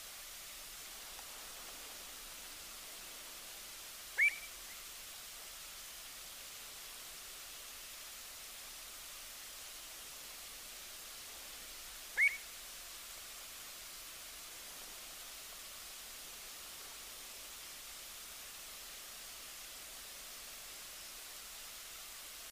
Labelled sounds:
Pied Avocet (Recurvirostra avosetta)